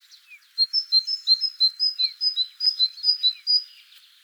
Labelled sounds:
Great Tit (Parus major)
- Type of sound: song
- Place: Augsburg, Bavarian Swabia, Bavaria, Germany
- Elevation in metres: 500
- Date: 2012-03-12
- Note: at the edge of an open area - in mixed forest